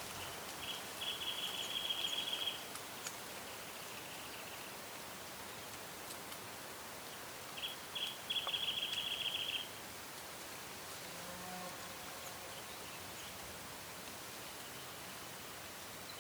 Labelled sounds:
Wrentit (Chamaea fasciata)
- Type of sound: song